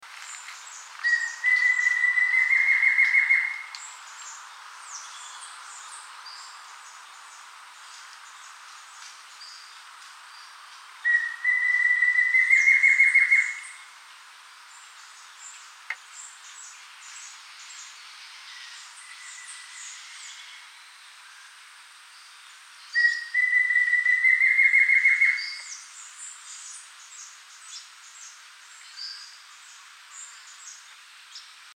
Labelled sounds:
Mayan Antthrush (Formicarius moniliger)
- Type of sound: song
- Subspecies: moniliger
- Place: 4 km southwest of La Joya de Santa María, Oaxaca, Mexico
- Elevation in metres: 190
- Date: 2015-04-01 15:56